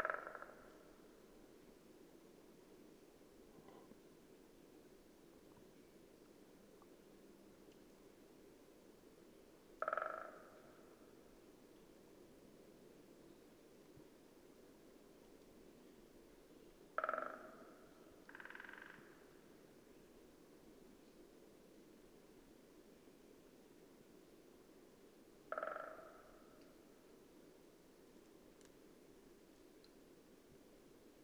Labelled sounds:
Great Spotted Woodpecker (Dendrocopos major)
- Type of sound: drumming